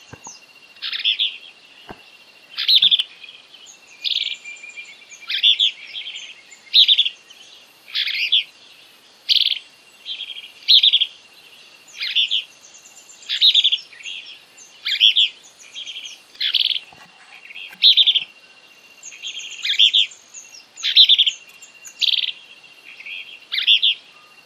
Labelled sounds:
Plain-crested Elaenia (Elaenia cristata)
- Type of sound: song